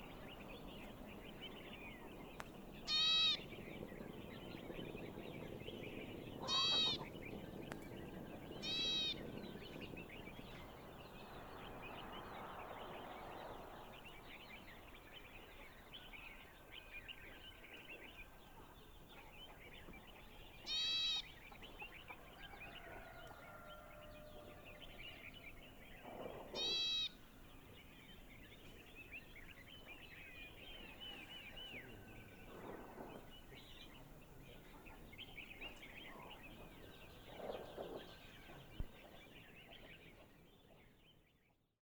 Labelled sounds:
Yellow-bellied Prinia (Prinia flaviventris)